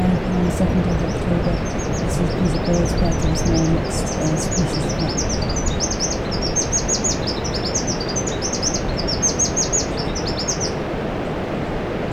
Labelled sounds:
Spectacled Whitestart (Myioborus melanocephalus)
- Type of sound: song
- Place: Muñamachay, La Paz, BO, Bolivia
- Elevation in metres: 3450
- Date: 2006-10-02 06:58
- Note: track T1131. Habitat: Cloudforest (chusquea). Weather: Cold, overcast. Perch height: ?m. Distance to observer: ?m. Id-ed by: Voice. Sex of main vocalizer: ?. Number vocalizing: 1